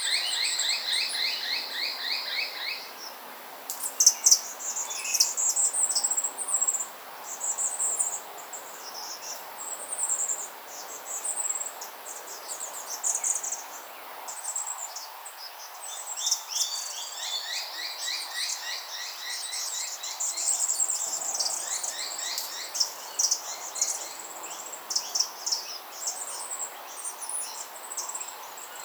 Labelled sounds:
Variegated Fairywren (Malurus lamberti)